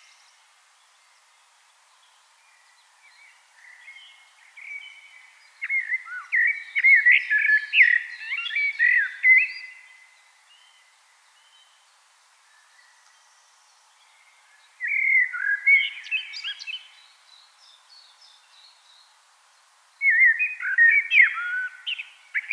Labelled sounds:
Common Blackbird (Turdus merula)
- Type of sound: song